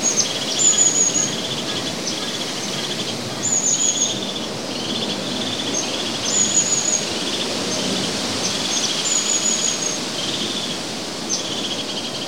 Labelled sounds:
European Crested Tit (Lophophanes cristatus)
- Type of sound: alarm call